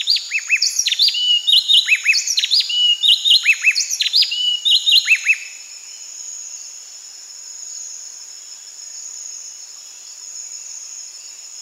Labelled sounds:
Bay Wren (Cantorchilus nigricapillus)